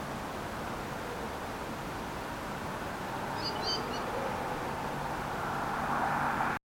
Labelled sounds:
Fieldfare (Turdus pilaris)
- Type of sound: nocturnal flight call
- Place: Great Britain (near Wimborne Minster), Dorset, England, United Kingdom
- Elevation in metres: 20
- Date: 2020-10-17 21:00
- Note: I have no idea were to start looking for this call as never heard it before. Can anyone point me in the right direction of species to look up to find this call please. After being tipped off what the species might be I have listened to Fieldfare and this is the species